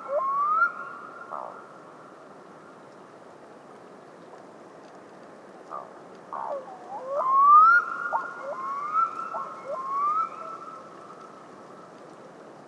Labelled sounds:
Black-throated Loon (Gavia arctica)
- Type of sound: song